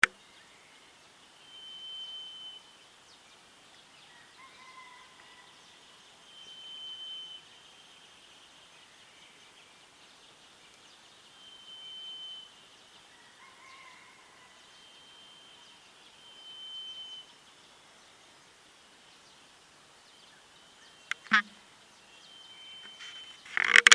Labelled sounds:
Green Cochoa (Cochoa viridis)
- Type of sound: song
- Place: Mon Pin, Amphoe Fang, Chang Wat Chiang Mai, Thailand
- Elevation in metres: 1600
- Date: 2016-03-28 06:00
- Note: green cochoa? not seen